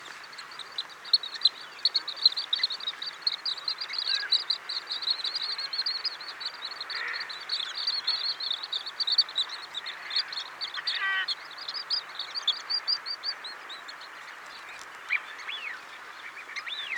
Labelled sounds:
Little Stint (Calidris minuta)
- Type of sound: flight call, smooth calls
- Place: Zavkhan, Uvs, Mongolia
- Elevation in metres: 1100
- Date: 2022-09-05 18:30